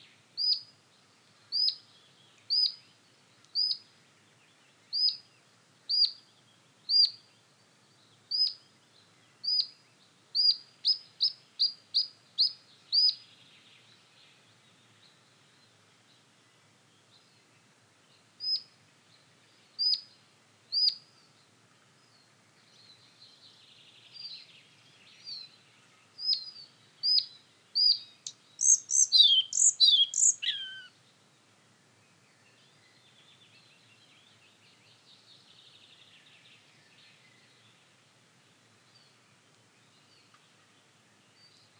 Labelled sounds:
Collared Flycatcher (Ficedula albicollis)
- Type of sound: song